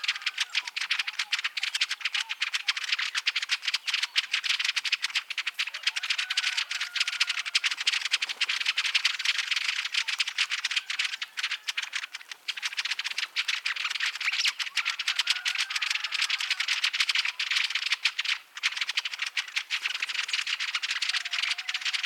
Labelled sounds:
White-browed Sparrow-Weaver (Plocepasser mahali)
- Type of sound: call
- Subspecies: melanorhynchus
- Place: Sandia Lodge nr Lake Baringo, Kenya
- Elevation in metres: 1000
- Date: 2018-11-19 17:56